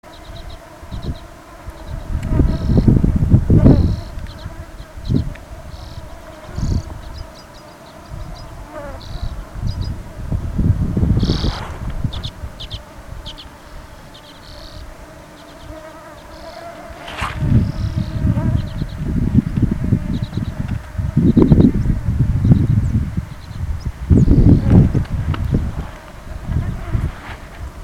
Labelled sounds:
Common Redpoll (Acanthis flammea)
- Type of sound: call, song
- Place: Momskiy Natsional'nyy Ulus, Sakha Republic, Russian Federation
- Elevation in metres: 1200
- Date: 2021-07-01 08:00